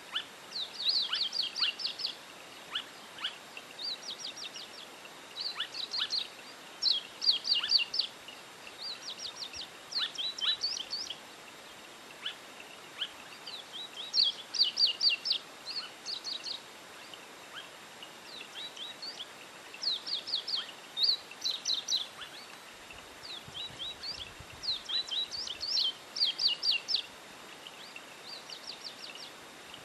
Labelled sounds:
Yellow-breasted Brushfinch (Atlapetes latinuchus)
- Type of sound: song